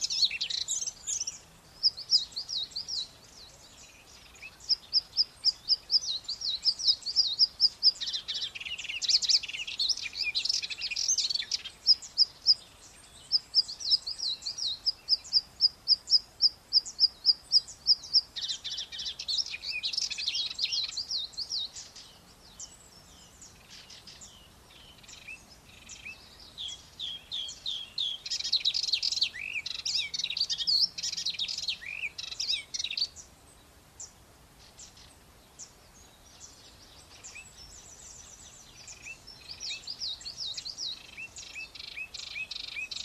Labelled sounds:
Melodious Warbler (Hippolais polyglotta)